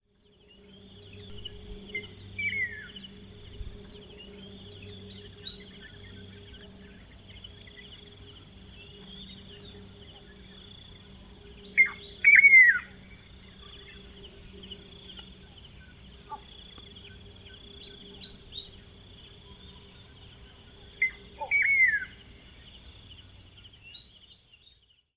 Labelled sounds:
Malaysian Eared Nightjar (Lyncornis temminckii)
- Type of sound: song
- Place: Sekinchan, Selangor, Malaysia
- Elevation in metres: 10
- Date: 2022-06-04 06:30